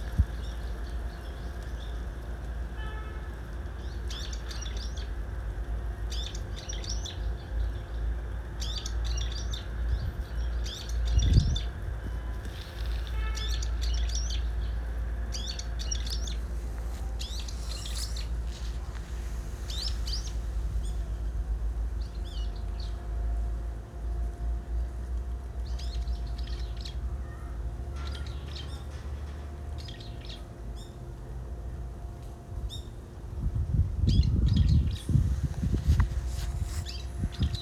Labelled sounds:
Brown-eared Bulbul (Hypsipetes amaurotis)